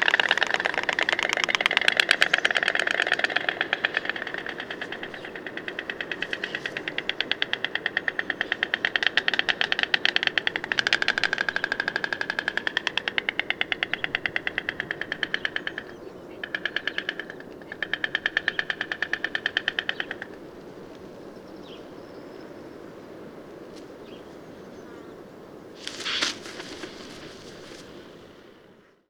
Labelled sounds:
White Stork (Ciconia ciconia)
- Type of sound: call